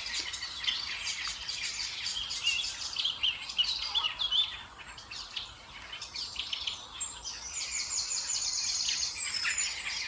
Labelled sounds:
Marsh Warbler (Acrocephalus palustris)